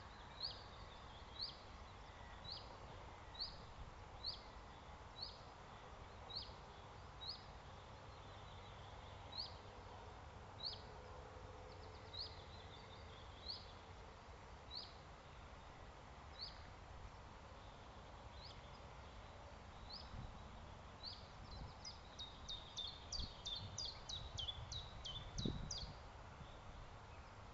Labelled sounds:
Common Chiffchaff (Phylloscopus collybita)
- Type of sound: call